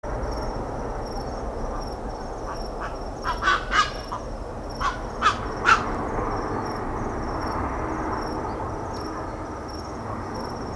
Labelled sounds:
Black-crowned Night Heron (Nycticorax nycticorax)
- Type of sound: call
- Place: Yashkul', Yashkulsky District, Republic of Kalmykia, Russian Federation
- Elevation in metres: -10
- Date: 2023-09-11 19:00